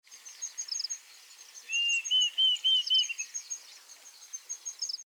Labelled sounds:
Diederik Cuckoo (Chrysococcyx caprius)
- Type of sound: call
- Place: East part of Queen Elizabeth National Park, Uganda
- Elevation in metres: 950
- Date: 2015-03-04 08:10
- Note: Same individual as in XC254654. Habitat: accacia savanna